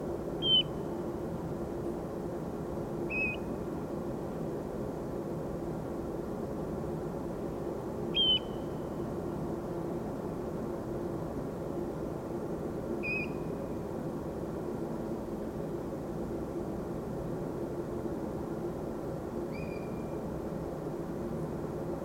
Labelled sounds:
European Golden Plover (Pluvialis apricaria)
- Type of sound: nocturnal flight call
- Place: Villebon-sur-Yvette, Essonne, Île-de-France, France
- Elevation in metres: 60
- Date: 2020-11-03 00:00